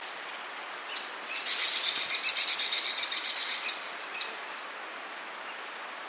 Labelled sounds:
Arizona Woodpecker (Leuconotopicus arizonae)
- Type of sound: call
- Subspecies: arizonae
- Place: Cave Creek, Chiricahua Mountains, Cochise County, Arizona, United States
- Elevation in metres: 1600
- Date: 2013-05-03 7:00
- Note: Single "pic" and rattle calls